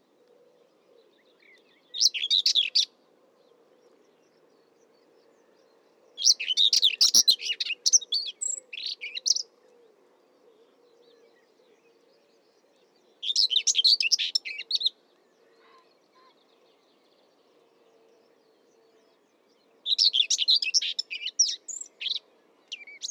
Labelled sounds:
Common Whitethroat (Curruca communis)
- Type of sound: song